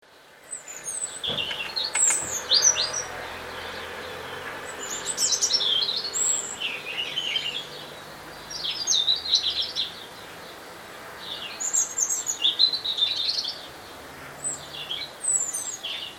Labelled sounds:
European Robin (Erithacus rubecula)
- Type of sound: song
- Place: Lavrica, Ljubljana, Slovenia
- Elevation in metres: 280
- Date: 2020-03-09 10:00